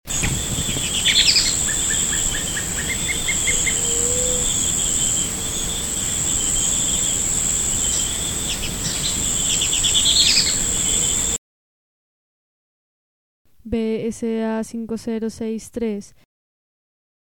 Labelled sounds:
Mouse-colored Tyrannulet (Phaeomyias murina)
- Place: Isla de Tierra Bomba, Colombia
- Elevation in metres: 100
- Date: 1996-01-08